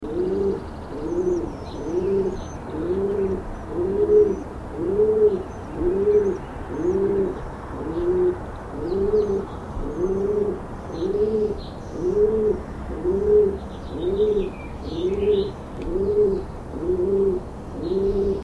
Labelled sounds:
Rock Dove (Columba livia)
- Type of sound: call
- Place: Manitou Springs, CO, United States
- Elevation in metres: 2000
- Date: 2009-06-28
- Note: 'perch-coo'